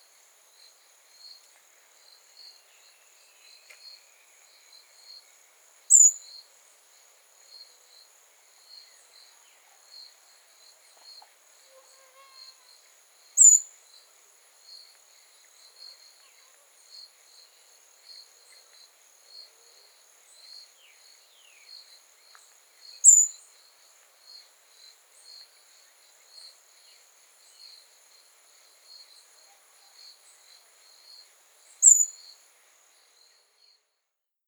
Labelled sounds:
Pale-bellied Hermit (Phaethornis anthophilus)
- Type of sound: call